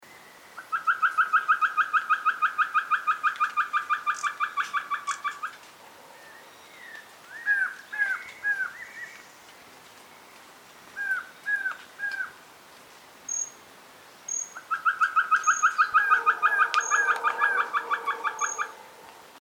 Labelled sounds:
Pacific Pygmy Owl (Glaucidium peruanum)
- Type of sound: song
- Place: Manglares Churute NR, Guayas, Ecuador
- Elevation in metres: 30
- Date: 2018-03-23